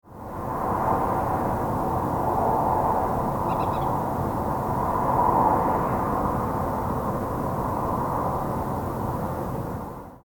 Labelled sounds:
Common Moorhen (Gallinula chloropus)
- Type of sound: nocturnal flight call
- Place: Pihlajamäki, Helsinki, Uusimaa, Finland
- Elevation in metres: 40
- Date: 2020-05-05 00:37